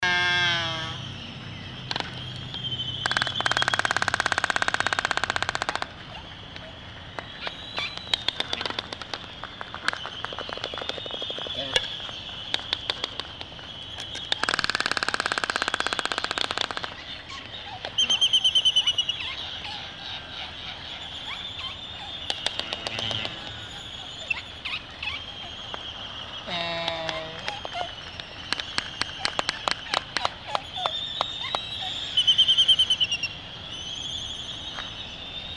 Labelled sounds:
Laysan Albatross (Phoebastria immutabilis)
- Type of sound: begging call, call, song
- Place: Sand Island Midway Atoll, United States
- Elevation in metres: 10
- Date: 1997-12-27